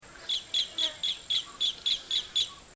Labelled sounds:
Asian Green Bee-eater (Merops orientalis)
- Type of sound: call
- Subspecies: orientalis
- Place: Pabe Ghat, Pune, Maharashtra, India
- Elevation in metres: 950
- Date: 2014-09-23 11:09